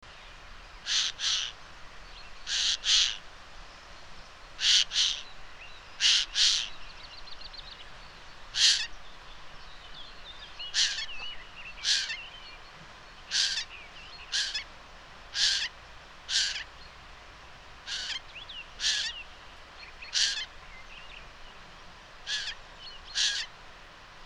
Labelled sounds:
Eurasian Jay (Garrulus glandarius)
- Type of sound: song
- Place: Grimault, Yonne, Burgandy, France
- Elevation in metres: 190
- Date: 2006-04-04